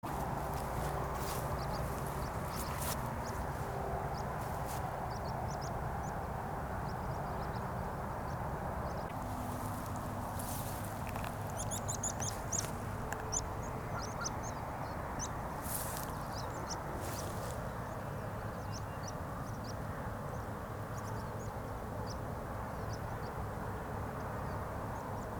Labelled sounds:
Meadow Pipit (Anthus pratensis)
- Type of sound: flight call
- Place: Cheboksarskiy rayon, Chuvashia, Russian Federation
- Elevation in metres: 80
- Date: 2013-09-08 07:00